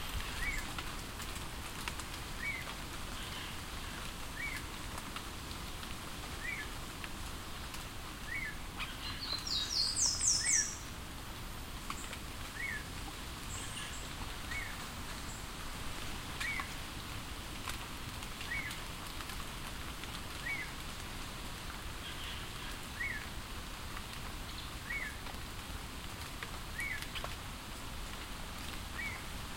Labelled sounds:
Large-headed Flatbill (Ramphotrigon megacephalum)
- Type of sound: call
- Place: Parque do Zizo, Sao Paulo State, Brazil
- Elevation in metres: 700
- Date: 2005-11-25 7:10
- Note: montane forest. ID by Dante Buzzetti